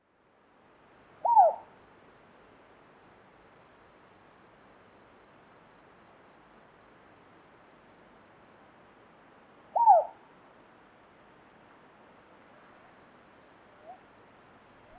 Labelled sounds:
Collared Scops Owl (Otus lettia)
- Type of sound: song
- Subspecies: lettia
- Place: Nam Pien Yorla Pa, Phou Khao Khouay NP, Vientiane Prefecture, Laos
- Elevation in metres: 460
- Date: 2024-02-18 05:45
- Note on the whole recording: Same as XC876437